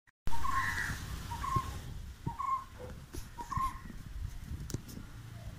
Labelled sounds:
Brown-headed Barbet (Psilopogon zeylanicus)
- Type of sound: song
- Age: adult
- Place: Palaiyoothu, Trincomalee, Eastern Province, Sri Lanka
- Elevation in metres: 20
- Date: 2021-07-13 09:25
- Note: Singing from a mango tree